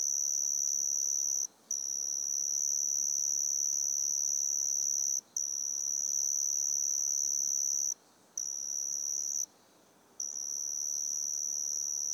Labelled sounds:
Polionemobius taprobanense
- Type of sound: calling song